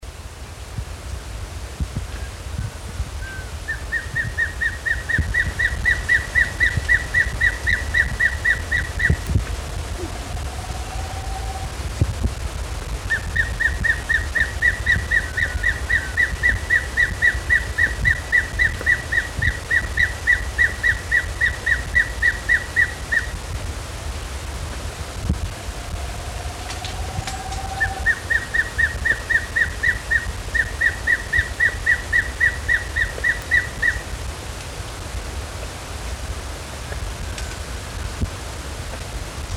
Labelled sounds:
Smoky Bush Tyrant (Myiotheretes fumigatus)
- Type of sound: call
- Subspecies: fumigatus
- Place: Imbabura: Intag: Laguna Cuicocha-Apuela road, Ecuador
- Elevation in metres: 3150
- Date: 1995-01-10 10:30